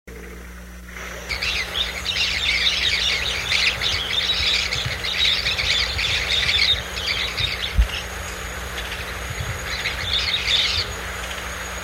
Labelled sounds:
Maroon-bellied Parakeet (Pyrrhura frontalis)
- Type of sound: flight call
- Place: Paraguay
- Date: 1995-04-05 15:14
- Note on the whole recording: flock of six up in canopy of emergent tree